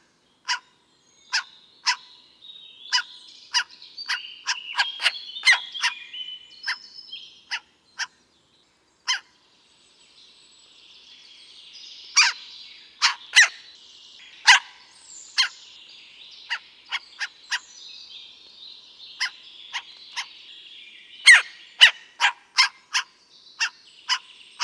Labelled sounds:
European Green Woodpecker (Picus viridis)
- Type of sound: begging call